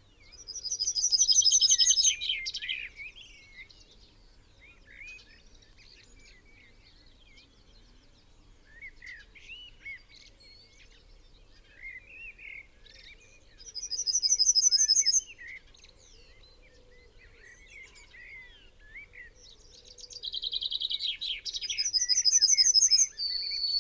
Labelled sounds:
Yellowhammer (Emberiza citrinella)